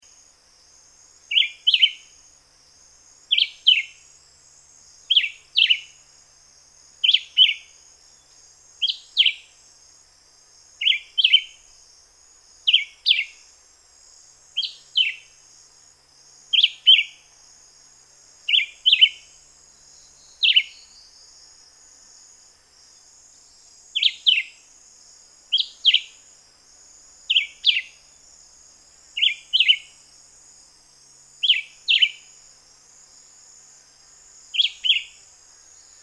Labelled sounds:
Black-whiskered Vireo (Vireo altiloquus)
- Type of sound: song
- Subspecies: barbatulus
- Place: National Key Deer Refuge, No Name Key, Monroe Co., Florida, United States
- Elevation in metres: 3
- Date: 2012-05-16 15:00
- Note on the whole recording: natural vocalization from a bird singing in dense mangrove forest